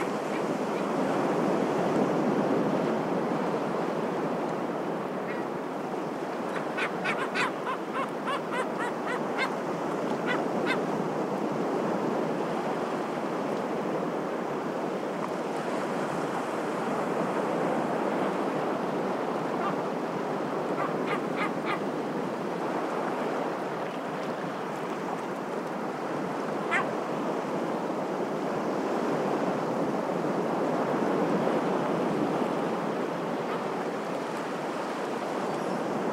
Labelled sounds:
Heermann's Gull (Larus heermanni)
- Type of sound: call